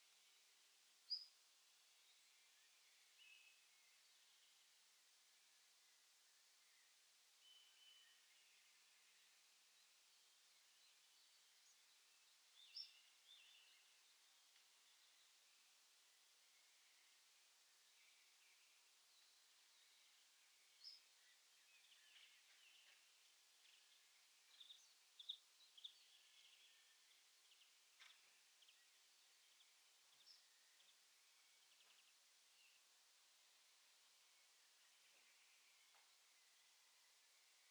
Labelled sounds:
Common Chiffchaff (Phylloscopus collybita)
- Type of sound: call